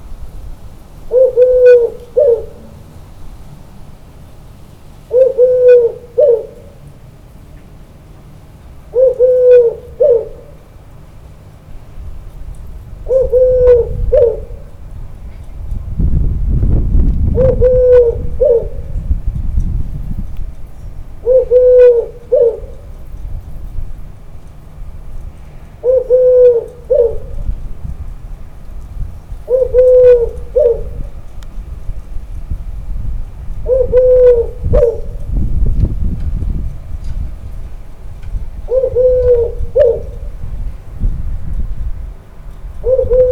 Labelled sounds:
Eurasian Collared Dove (Streptopelia decaocto)
- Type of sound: call